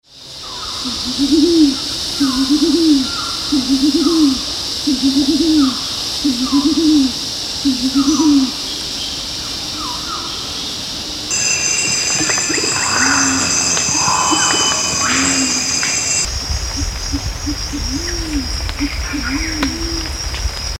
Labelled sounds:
Zoe's Imperial Pigeon (Ducula zoeae)
- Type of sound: song
- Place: Varirata National Park, National Capital District, Papua New Guinea
- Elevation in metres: 750
- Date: 2006-12-31
- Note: Seen. Best parts of 6 recordings: 30.12.2006, 06:25 hrs (Ref.: B 166-178); 30.12.2006, 07:10 hrs (Ref.: B 237-244); 31.12.2006, 06:35 hrs (Ref.: A 262-270); 31.12.2006, 06:55 hrs (Ref.: A 409-418); 01.01.2007, 07:45 hrs (Ref.: B 501-522);02.01.2007, 06:15 hrs (Ref.: A 275-278)